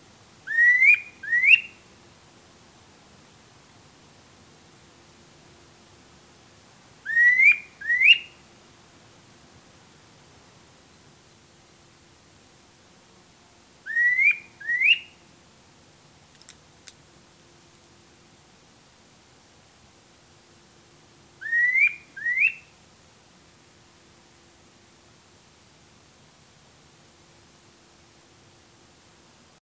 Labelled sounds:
Santa Marta Antpitta (Grallaria bangsi)
- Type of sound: song